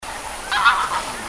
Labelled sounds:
Greylag Goose (Anser anser)
- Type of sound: call
- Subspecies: rubrirostris
- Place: Kaziranga National Park, Sohola Beel, Assam, India
- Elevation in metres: 70
- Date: 2012-11-25 08:30
- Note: Large groups of these seen out on the beel